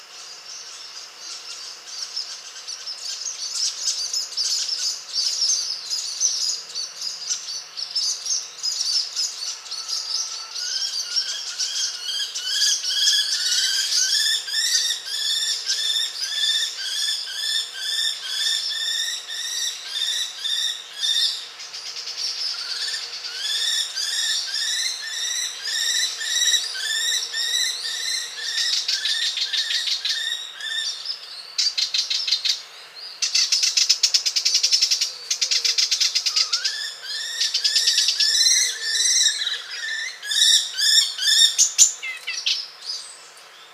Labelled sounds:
Common Kestrel (Falco tinnunculus)
- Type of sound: call
- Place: Montpellier, Hérault, Occitanie, France
- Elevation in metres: 40
- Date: 2023-06-07 07:35
- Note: alarms of different species of passerines